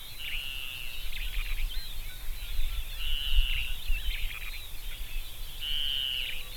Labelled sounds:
Ocellated Crake (Micropygia schomburgkii)
- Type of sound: call
- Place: Parque Nacional Serra da Canastra, São Roque de Minas, MG, Brazil
- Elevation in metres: 1100
- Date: 2016-11-30 05:00